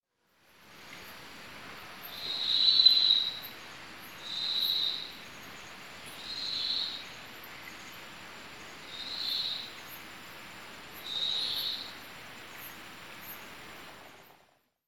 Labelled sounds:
Rufous Owl (Ninox rufa)
- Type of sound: call
- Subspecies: humeralis
- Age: juvenile
- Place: near Malagufuk, Klasow Valley, Sorong, Papua Barat, Indonesia
- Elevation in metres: 100
- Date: 2019-08-18 15:30
- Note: Roosting juvenile bird trilling. Adult pair and another juvenile perched nearby